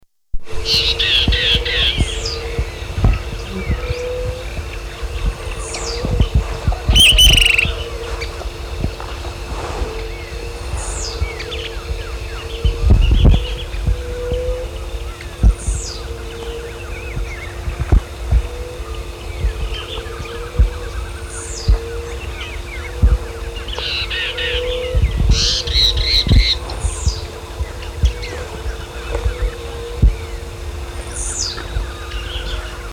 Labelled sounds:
Ashy-headed Greenlet (Hylophilus pectoralis)
- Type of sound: call, song
- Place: Quebrada Upaquihua (Tarapoto) San Martin, Peru
- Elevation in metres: 315
- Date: 2007-10-09 08:30